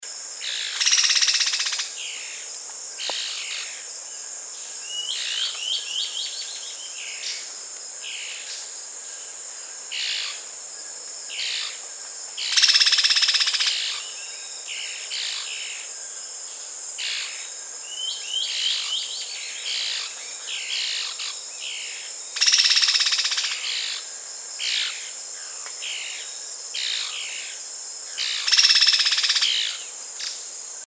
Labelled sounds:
Sooty Antbird (Percnostola fortis)
- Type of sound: call
- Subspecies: fortis
- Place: Shiripuno Amazon Lodge, Huaorani reserve, border of Orellana and Pastaza, Ecuador
- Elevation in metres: 240
- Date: 2007-05-12 11:21
- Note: Calls at 0.7s, 12.5s, 22.3s, and 28.4s. Recorded at an army antswarm. Also there are churrs from White-plumed Antbirds and songs from Bicolored Antbirds